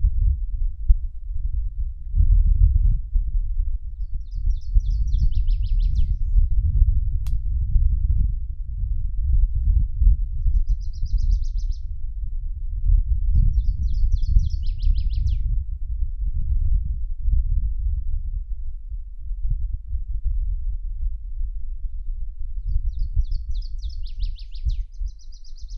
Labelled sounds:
Mourning Warbler (Geothlypis philadelphia)
- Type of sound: song